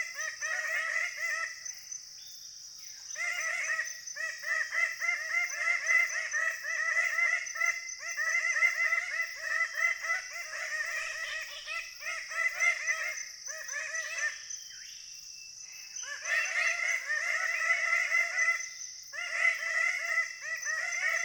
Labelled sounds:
Red Bird-of-paradise (Paradisaea rubra)
- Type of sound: song